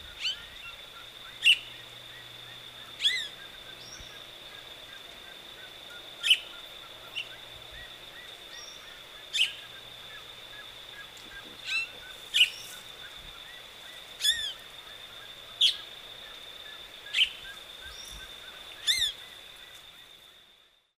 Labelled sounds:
Variable Oriole (Icterus pyrrhopterus)
- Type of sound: call